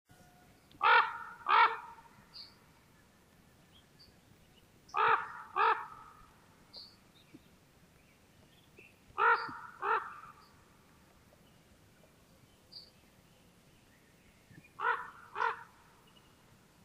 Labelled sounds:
Northern Raven (Corvus corax)
- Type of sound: flight call
- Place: Oder-Spree (near Tauche), Brandenburg, Germany
- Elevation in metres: 60
- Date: 2018-03-25 06:37